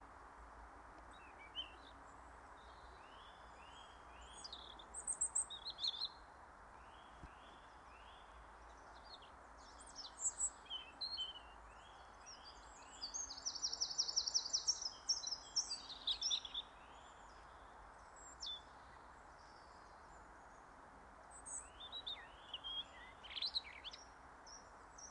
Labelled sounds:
European Robin (Erithacus rubecula)
- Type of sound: song
- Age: adult
- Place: Ludwigsburg (near Korntal-Münchingen), Stuttgart, Baden-Württemberg, Germany
- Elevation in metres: 360
- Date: 2021-02-21 13:30